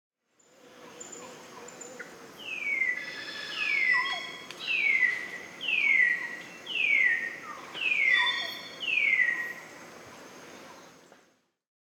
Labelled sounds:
Black Cicadabird (Edolisoma melas)
- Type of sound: song
- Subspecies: batantae
- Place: near Marandan Weser, Batanta, Indonesia
- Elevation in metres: 30
- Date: 2019-08-24 08:00